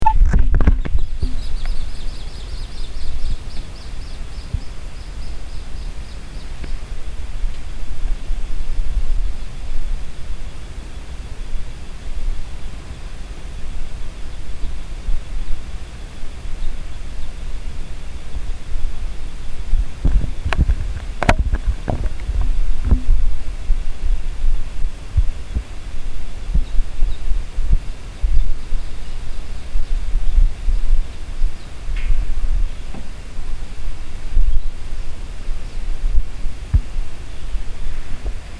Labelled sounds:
Long-trained Nightjar (Macropsalis forcipata)
- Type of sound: flight call
- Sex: female, male
- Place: Ortigueira- Paraná, Brazil
- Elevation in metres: 750
- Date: 2015-06-21 17:59
- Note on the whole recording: 4 indivíduos, dois deles machos, vocalizando em voo